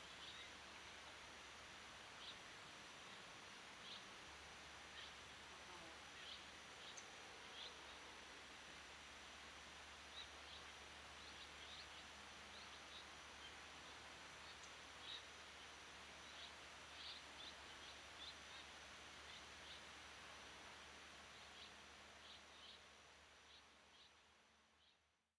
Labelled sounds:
Red-rumped Swallow (Cecropis daurica)
- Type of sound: flight call